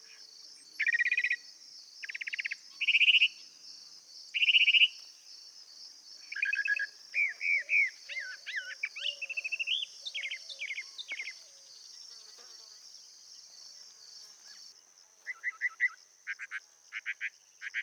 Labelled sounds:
Northern Mockingbird (Mimus polyglottos)